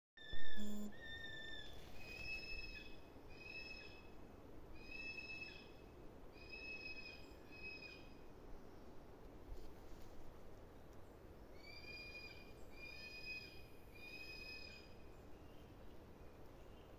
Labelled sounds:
Black-and-chestnut Eagle (Spizaetus isidori)
- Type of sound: call
- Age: adult
- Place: Garagoa, Boyaca, Colombia
- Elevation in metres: 2600
- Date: 2023-08-24 11:30
- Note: Adult calling close to nest